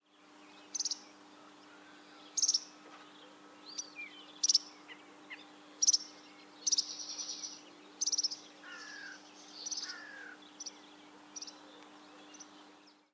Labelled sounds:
European Serin (Serinus serinus)
- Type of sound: flight call
- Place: Barjac, Gard, Occitanie, France
- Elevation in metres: 170
- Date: 2021-03-13 06:00